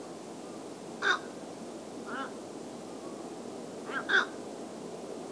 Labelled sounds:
Little Egret (Egretta garzetta)
- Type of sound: flight call, nocturnal flight call
- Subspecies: garzetta
- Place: Knott End-on-Sea, Fylde, Lancashire, England, United Kingdom
- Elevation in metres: 0
- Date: 2021-05-20 01:15